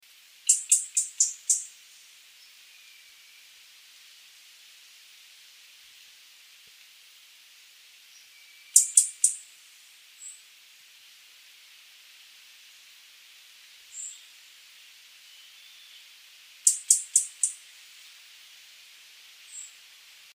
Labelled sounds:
Fujian Niltava (Niltava davidi)
- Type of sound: call
- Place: Ba Vi National Park, Vietnam
- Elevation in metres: 1200
- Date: 2010-03-25